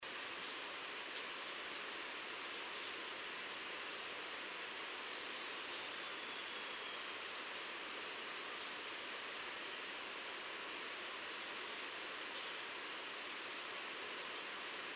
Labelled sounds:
Temminck's Seedeater (Sporophila falcirostris)
- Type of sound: call, song
- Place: Intervales State Park. Carmo road, Brazil
- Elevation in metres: 900
- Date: 2003-10-08 10:11